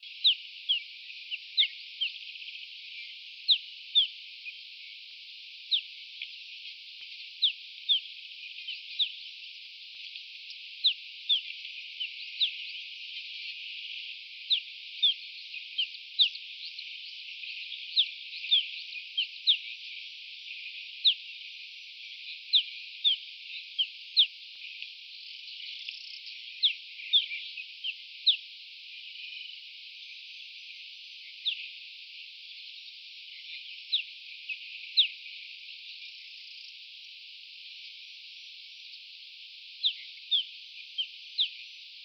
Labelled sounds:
Scarlet-chested Sunbird (Chalcomitra senegalensis)
- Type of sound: call
- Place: Babati, Manyara Region, Tanzania
- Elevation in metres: 950
- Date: 2018-06-13 12:00
- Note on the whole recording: At a picnic stop on the road to Tarangire. Song resembling that of Passer griseus but this species is not supposed to be present at the recording point, according to the XC distribution map. Thank you for your opinions Bernard ID by James Bradley